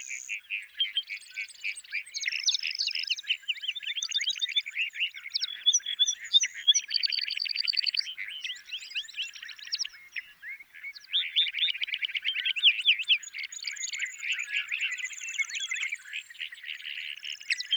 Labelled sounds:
Lark Bunting (Calamospiza melanocorys)